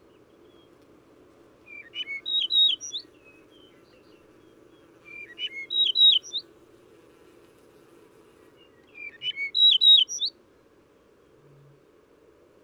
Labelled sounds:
Yellow-breasted Bunting (Emberiza aureola)
- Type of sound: song